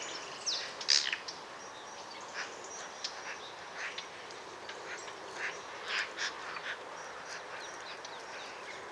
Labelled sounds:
Eurasian Magpie (Pica pica)
- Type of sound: call
- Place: Dampierre-en-Yvelines, Yvelines, Île-de-France, France
- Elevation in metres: 100
- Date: 2020-01-25 09:00